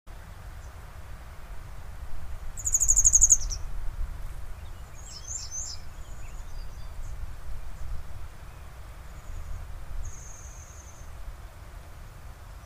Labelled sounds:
Grey Wagtail (Motacilla cinerea)
- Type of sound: call, song
- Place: Selva de Irati, Spain
- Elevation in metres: 800
- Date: 2017-04-28